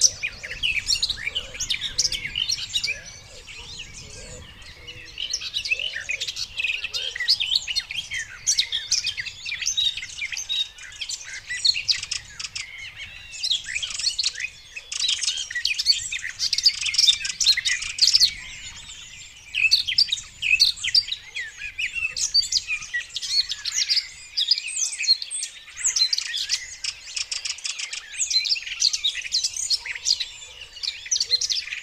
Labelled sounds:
Eurasian Blackcap (Sylvia atricapilla)
- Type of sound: song